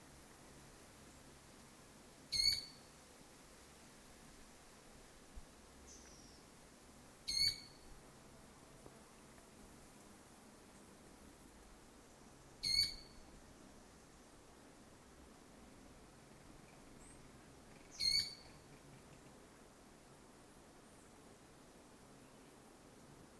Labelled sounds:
Urrao Antpitta (Grallaria urraoensis)
- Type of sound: call
- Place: RNA Colibri del Sol, Urrao, dpto. Antioquia, Colombia
- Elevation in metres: 3273
- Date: 2011-02-01 9:26
- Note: Natural vocalisation. Individual #2. Distance to mic. 6m